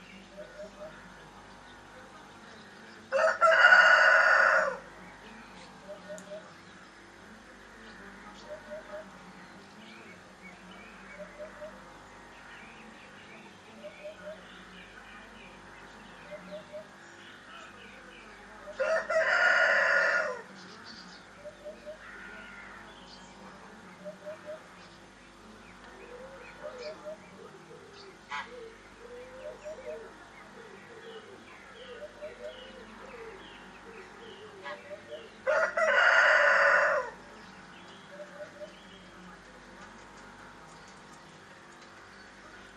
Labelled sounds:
Eurasian Hoopoe (Upupa epops)
- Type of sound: song